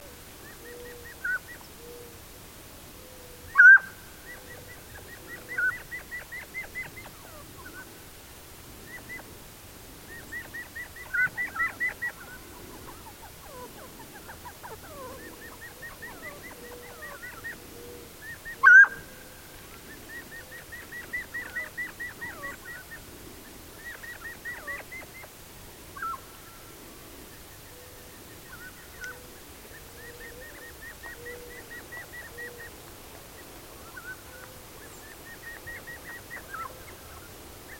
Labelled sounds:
Mountain Quail (Oreortyx pictus)
- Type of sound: call
- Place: Mile 0.75, Upper Big Tujunga Canyon Road, San Gabriel Mountains, Los Angeles County, California, United States
- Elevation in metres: 1100
- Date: 2014-04-13 07:05
- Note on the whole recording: Recorded in an area of chaparral that burned in September 2009. Some of the area is still open. This area has a lot of chamise. Equipment: Olympus LS-10S, Sennheiser ME62, and a Telinga 22 inch dish